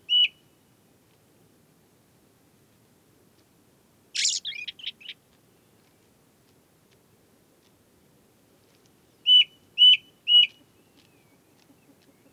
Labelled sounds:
Ring Ouzel (Turdus torquatus)
- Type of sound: song